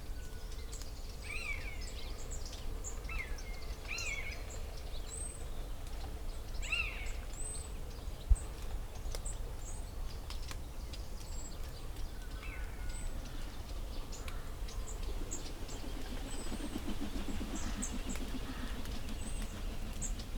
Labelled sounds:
Common Buzzard (Buteo buteo)